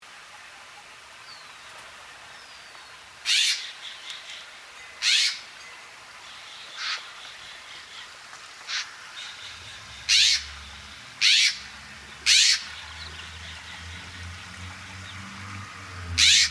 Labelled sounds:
California Scrub Jay (Aphelocoma californica)
- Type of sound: call
- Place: Nevada (near Sparks), Washoe County, Nevada, United States
- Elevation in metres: 1400
- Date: 2018-05-04 12:00
- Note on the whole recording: About 40ft away in suburban neighborhood, at about 0:19 another individual in the near distance gives a more rapid call. Other individuals calling in the far distance throughout. Also a mysterious hooting in the background beginning at around 0:27